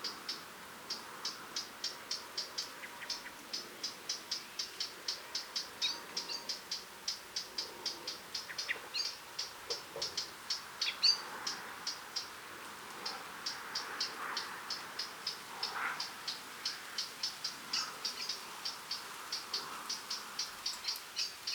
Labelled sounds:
Eurasian Blackcap (Sylvia atricapilla)